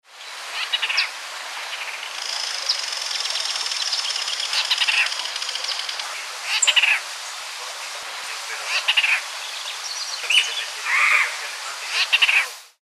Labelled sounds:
Squirrel Cuckoo (Piaya cayana)
- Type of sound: song
- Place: Termas de Caimancito, Calilegua, Jujuy, Argentina
- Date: 2005-08-02